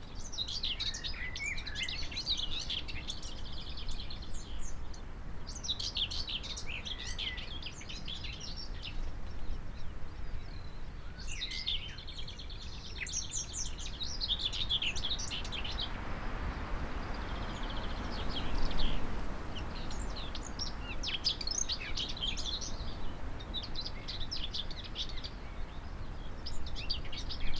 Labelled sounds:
Common Blackbird (Turdus merula)